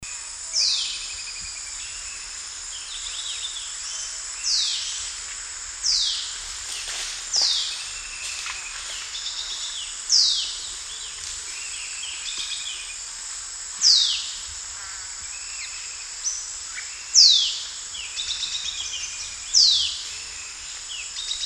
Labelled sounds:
Fulvous Shrike-Tanager (Lanio fulvus)
- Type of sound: call
- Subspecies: fulvus
- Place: Fredberg logging road, Sipaliwini, Suriname
- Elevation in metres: 90
- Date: 2019-07-28 15:38